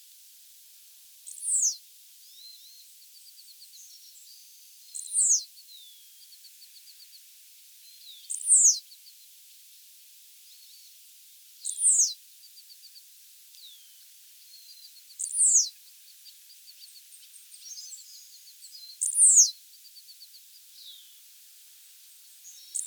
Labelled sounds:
Blue-black Grassquit (Volatinia jacarina)
- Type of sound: song
- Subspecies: splendens
- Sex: male
- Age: adult
- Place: Tláhuac, Mexico City, Mexico
- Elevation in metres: 2200
- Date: 2020-09-02 07:30